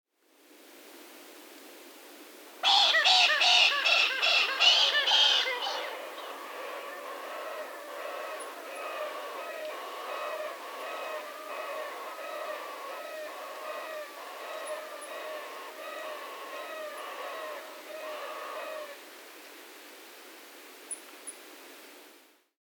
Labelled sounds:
Little Corella (Cacatua sanguinea)
- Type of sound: alarm call
- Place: White Cliffs, Central Darling Shire Council, New South Wales, Australia
- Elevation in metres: 160
- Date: 2019-08-25 23:00
- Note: Alarm calls at night